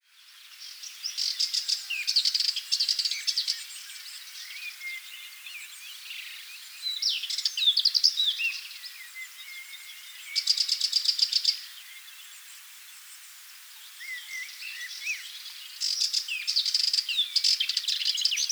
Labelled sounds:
Sardinian Warbler (Curruca melanocephala)
- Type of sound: song
- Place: Iraklio, Crete, Crete Region, Greece
- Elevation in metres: 800
- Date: 2018-05-12 09:57